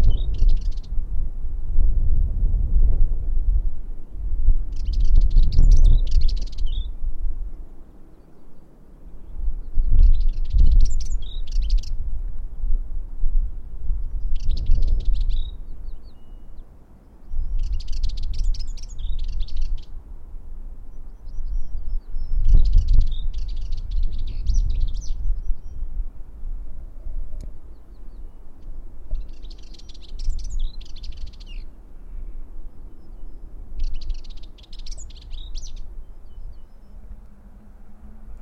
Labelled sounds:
Rüppell's Warbler (Curruca ruppeli)